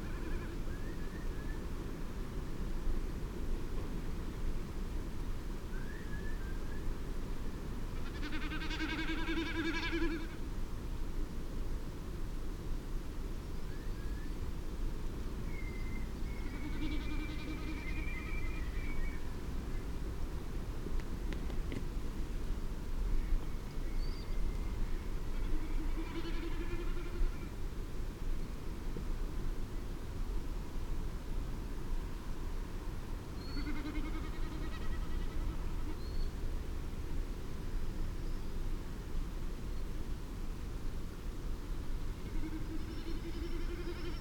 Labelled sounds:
Common Snipe (Gallinago gallinago)
- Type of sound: song